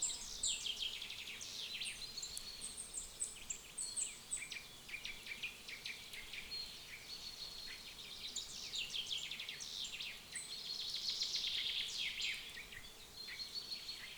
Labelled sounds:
Eurasian Nuthatch (Sitta europaea)
- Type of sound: call